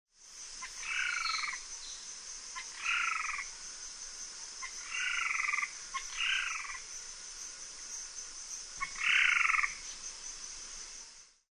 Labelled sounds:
Sabine's Puffback (Dryoscopus sabini)